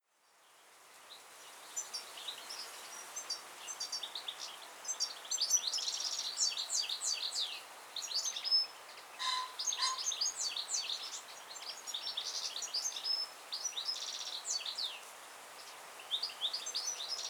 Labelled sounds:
European Goldfinch (Carduelis carduelis)
- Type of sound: call, song
- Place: Saint-Clément-des-Baleines, Charente-Maritime, Nouvelle-Aquitaine, France
- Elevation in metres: 0
- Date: 2020-07-04 07:18